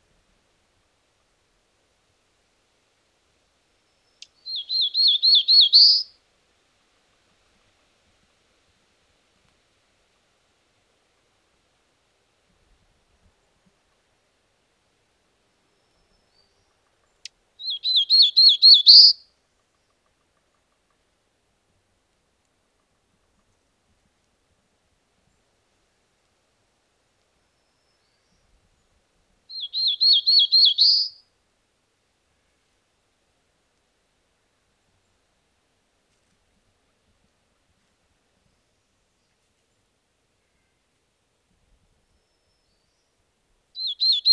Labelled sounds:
Black-throated Blue Warbler (Setophaga caerulescens)
- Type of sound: song